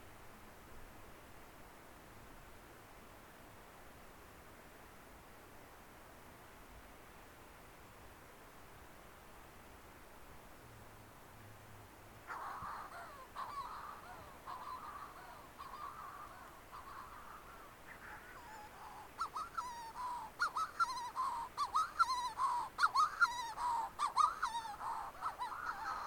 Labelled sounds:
Manx Shearwater (Puffinus puffinus)
- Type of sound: song